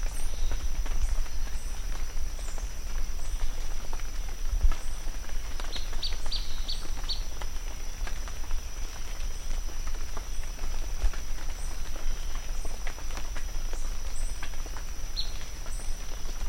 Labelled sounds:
Blackish Pewee (Contopus nigrescens)
- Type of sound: song